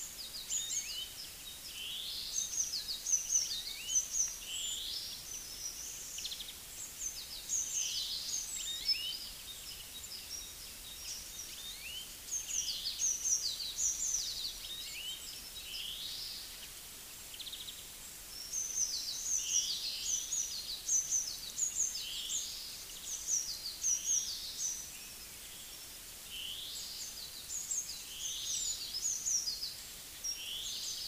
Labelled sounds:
Eurasian Blue Tit (Cyanistes caeruleus)
- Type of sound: song